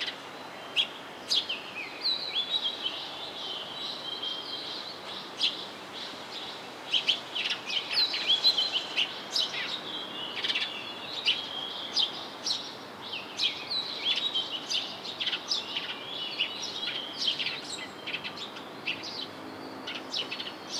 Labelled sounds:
Eurasian Tree Sparrow (Passer montanus)